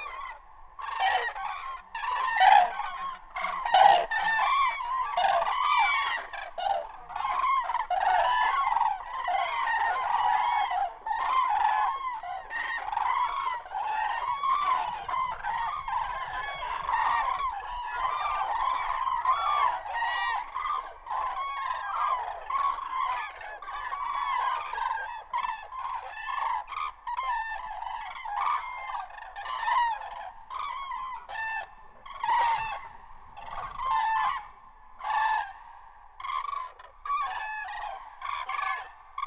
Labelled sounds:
Common Crane (Grus grus)